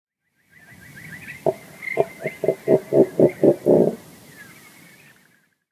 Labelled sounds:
Australian Pelican (Pelecanus conspicillatus)
- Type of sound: call
- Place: Tibooburra, New South Wales, Australia
- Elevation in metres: 190
- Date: 2016-09-05 05:00